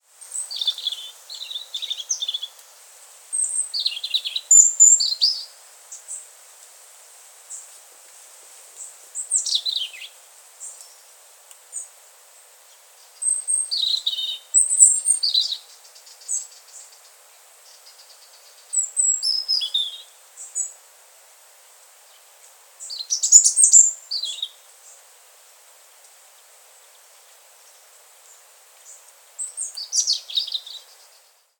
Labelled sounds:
European Robin (Erithacus rubecula)
- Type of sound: song
- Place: Ventotene, Provincia di Latina, Lazio, Italy
- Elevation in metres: 70
- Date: 2021-10-30 10:36